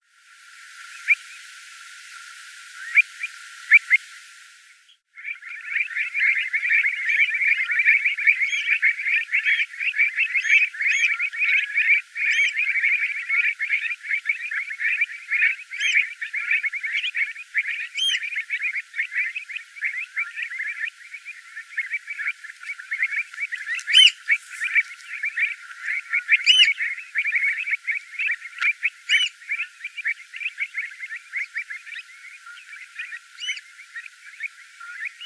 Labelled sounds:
Pied Avocet (Recurvirostra avosetta)
- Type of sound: call, flight call
- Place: Speicherkoog-Süd 2, Barlt, Dithmarschen, Schleswig-Holstein, Germany
- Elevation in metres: 0
- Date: 2013-07-03 21:00
- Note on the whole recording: At the shore of the wadden sea. A flock of ca. 50 birds before and after coming up